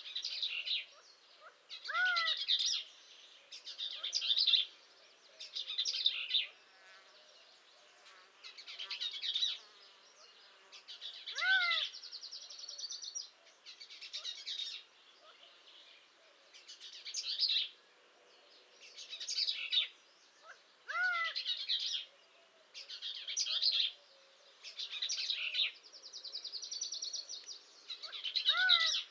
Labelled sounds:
Gambel's Quail (Callipepla gambelii)